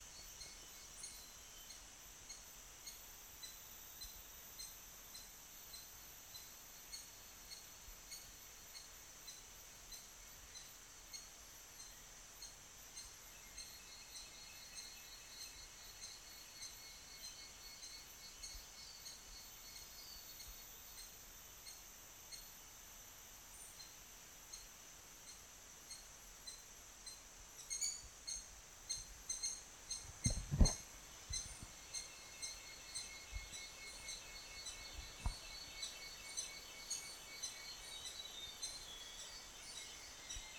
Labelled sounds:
Maroon Woodpecker (Blythipicus rubiginosus)
- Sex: male
- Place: SAFE project, Sabah, Borneo, Malaysia
- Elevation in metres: 326
- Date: 2019-08-04 10:20